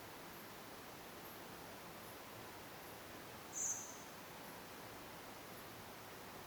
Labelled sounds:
Common Blackbird (Turdus merula)
- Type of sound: nocturnal flight call
- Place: Valencia city, Comunidad Valenciana, Spain
- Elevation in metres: 10
- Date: 2020-03-30 03:35